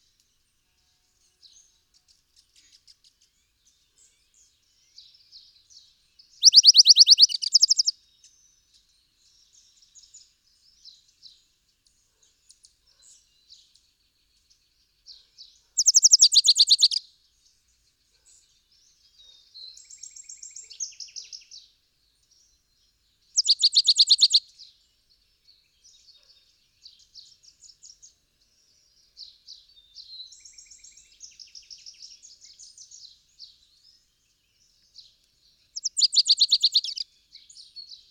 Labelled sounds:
Canyon Towhee (Melozone fusca)
- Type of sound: song